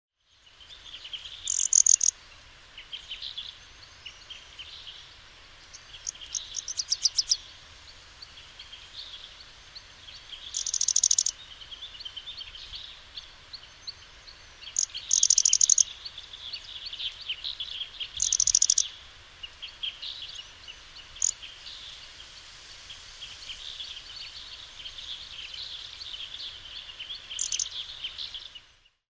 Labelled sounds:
Ward's Flycatcher (Pseudobias wardi)
- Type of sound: call
- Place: Ranomafana National Park, Fianarantsoa, Madagascar
- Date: 2012-10-20 17:00